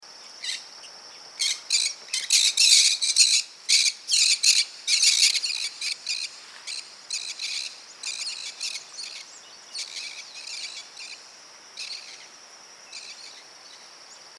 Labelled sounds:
El Oro Parakeet (Pyrrhura orcesi)
- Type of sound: call
- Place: Buenaventura NR, El Oro, Ecuador
- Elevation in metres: 500
- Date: 2018-03-25